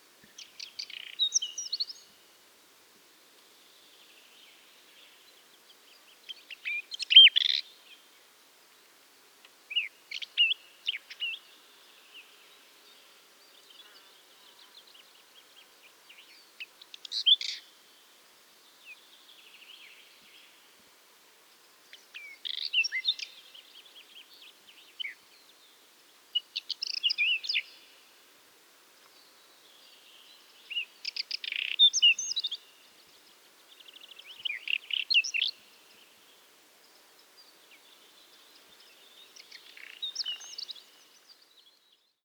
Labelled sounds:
Whinchat (Saxicola rubetra)
- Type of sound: song